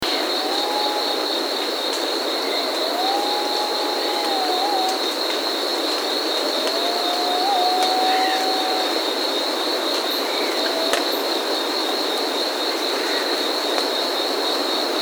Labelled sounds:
Taiwan Green Pigeon (Treron formosae)
- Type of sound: song
- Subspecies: permagnus
- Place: Yuwandake area, Amami Island, Japan
- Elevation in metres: 550
- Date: 2013-06-16 09:17
- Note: Singing from mid-canopy in deciduous forest. This taxon often split as Ryukyu Green Pigeon Treron riukiuensis